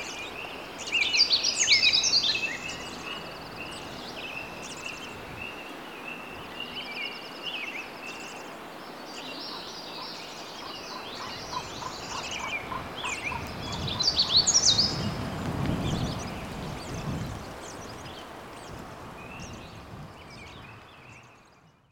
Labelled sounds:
Canada Warbler (Cardellina canadensis)
- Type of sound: song